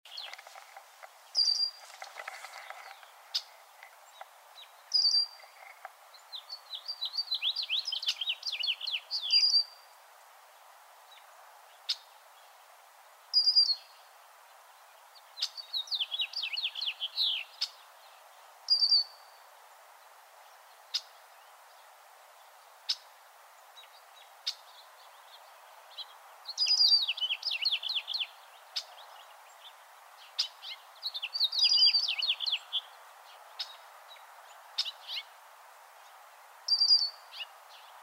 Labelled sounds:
House Finch (Haemorhous mexicanus)
- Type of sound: song
- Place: Silverbrook, Rochester Hills, Oakland County, Michigan, United States
- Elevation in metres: 300
- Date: 2016-03-30 16:00